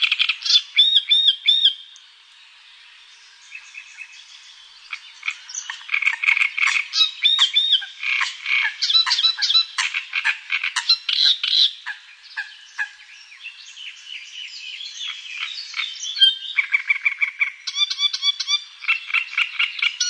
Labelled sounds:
Great Reed Warbler (Acrocephalus arundinaceus)
- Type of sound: song